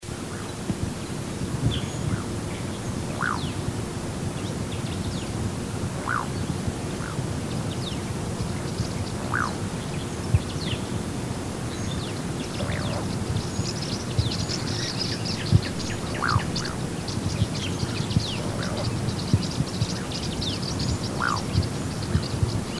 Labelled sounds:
Croaking Ground Dove (Columbina cruziana)
- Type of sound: song
- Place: Lambayeque: El Tocto, Peru
- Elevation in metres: 200
- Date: 1987-05-24
- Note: Ref. tape 6B 173-175